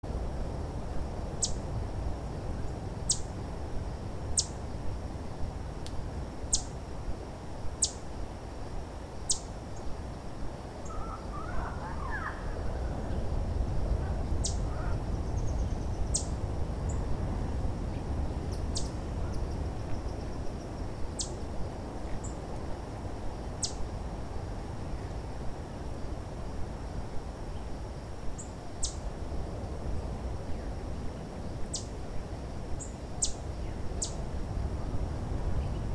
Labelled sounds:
American Redstart (Setophaga ruticilla)
- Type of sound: call
- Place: Provincia de Guanacaste, Costa Rica
- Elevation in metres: 70
- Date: 2017-01-22 05:30